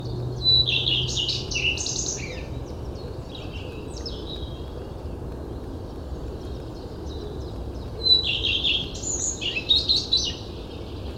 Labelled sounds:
Common Redstart (Phoenicurus phoenicurus)
- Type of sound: song
- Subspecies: phoenicurus
- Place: Baarn, Baarn, Utrecht, Netherlands
- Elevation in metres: 10
- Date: 2021-04-23 09:10